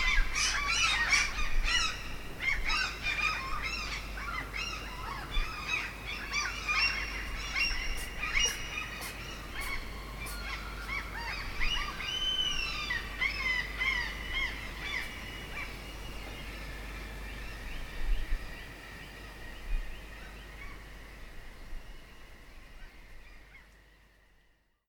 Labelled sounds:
Common Gull (Larus canus)